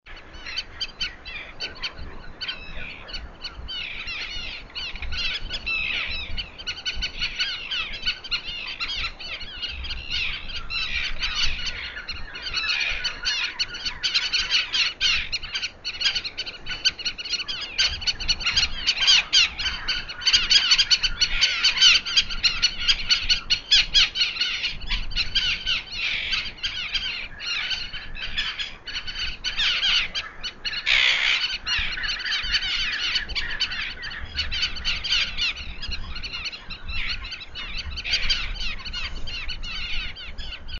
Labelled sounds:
Antarctic Tern (Sterna vittata)
- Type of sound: alarm call
- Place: Harmony Cove, South Shetlands, United Kingdom
- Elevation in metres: 0
- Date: 2006-01-26 17:30